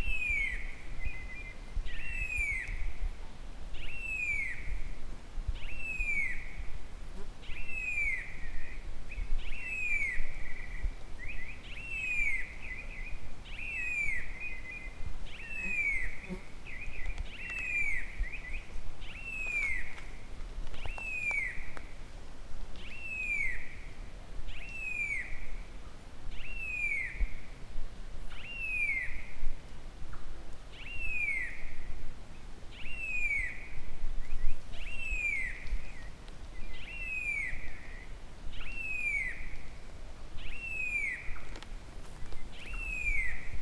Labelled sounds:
Chestnut-sided Shrike-Vireo (Vireolanius melitophrys)
- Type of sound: song